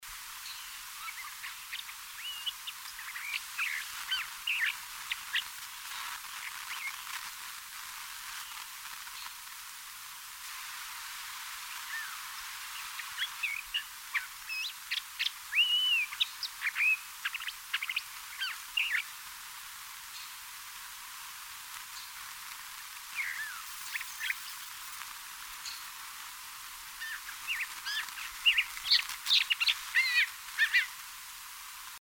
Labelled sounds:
California Thrasher (Toxostoma redivivum)
- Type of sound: song
- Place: Green Valley Campground, San Diego County, California, United States
- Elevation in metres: 1200
- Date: 2016-08-22 06:30